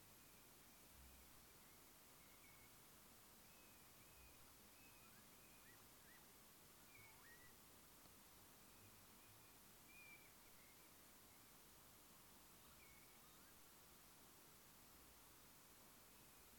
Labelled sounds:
European Golden Plover (Pluvialis apricaria)
- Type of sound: nocturnal flight call